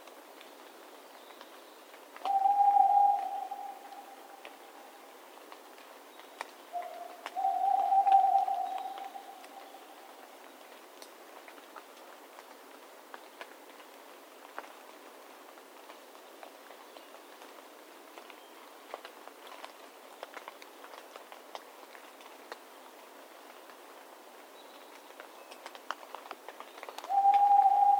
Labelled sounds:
Tawny Owl (Strix aluco)
- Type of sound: song